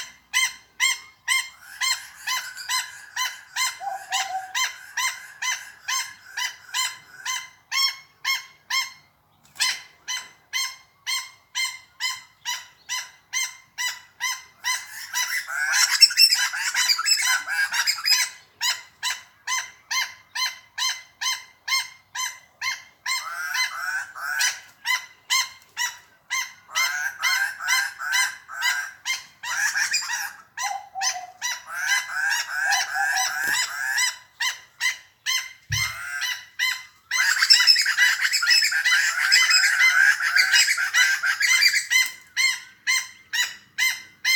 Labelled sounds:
Noisy Friarbird (Philemon corniculatus)
- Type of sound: alarm call